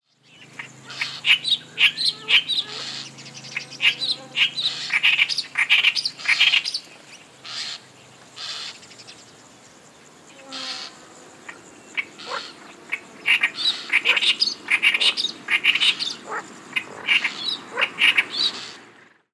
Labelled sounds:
Clamorous Reed Warbler (Acrocephalus stentoreus)
- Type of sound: song
- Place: (Laein) لائین, استان خراسان رضوی, Iran
- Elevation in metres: 850
- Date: 2022-05-05 13:30